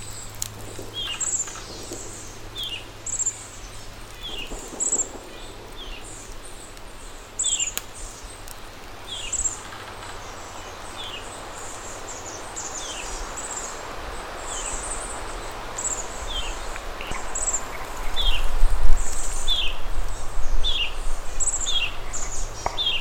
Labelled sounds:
Purple Finch (Haemorhous purpureus)
- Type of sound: call